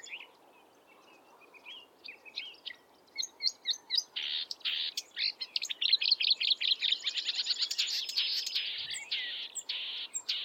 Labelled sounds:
Marsh Warbler (Acrocephalus palustris)
- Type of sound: song